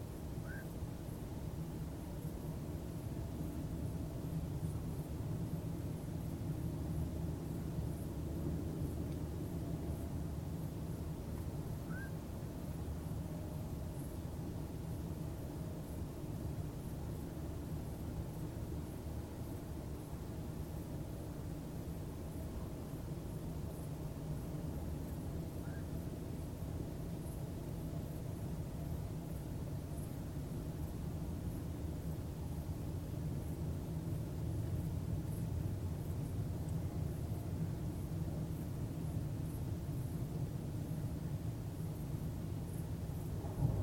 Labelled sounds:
Black-crowned Night Heron (Nycticorax nycticorax)
- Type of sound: nocturnal flight call